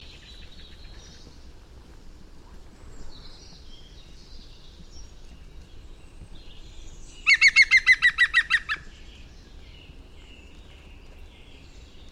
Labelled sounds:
European Green Woodpecker (Picus viridis)
- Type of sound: song
- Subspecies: viridis
- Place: Les Arcades, Nort-sur-Erdre, Loire-Atlantique, Pays de la Loire, France
- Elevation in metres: 20
- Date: 2016-01-08 09:00